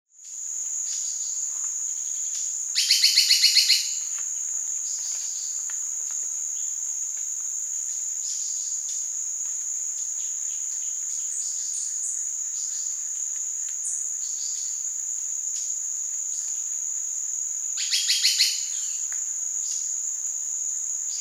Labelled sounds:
Tschudi's Woodcreeper (Xiphorhynchus chunchotambo)
- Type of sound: song
- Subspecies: chunchotambo
- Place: NE Oxapampa, Pasco, Peru
- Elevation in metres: 800
- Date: 2012-06-20 15:30
- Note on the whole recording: Song in response to playback from a bird about 8m up in upper tropical humid forest. Part of a mixed flock